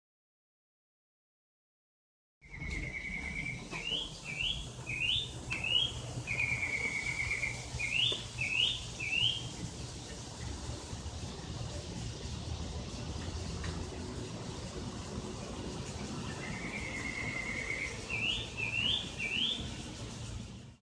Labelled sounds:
Taiwan Hwamei (Garrulax taewanus)
- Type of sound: flight call, song
- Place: Taiwan (near Taipei), New Taipei City, Taiwan
- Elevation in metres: 90
- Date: 2019-08-10 09:00